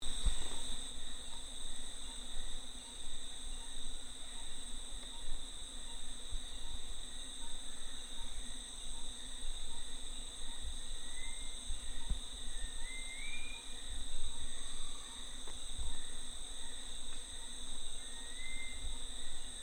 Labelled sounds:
Fraser's Rufous Thrush (Stizorhina fraseri)
- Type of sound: song
- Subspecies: rubicunda
- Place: Chimpanzee Camp, Korup National Park, Cameroon
- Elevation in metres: 160
- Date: 2015-03-09 14:00
- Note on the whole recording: Singing bird in lower canopy of primary rainforest near creek. Same cut as XC263459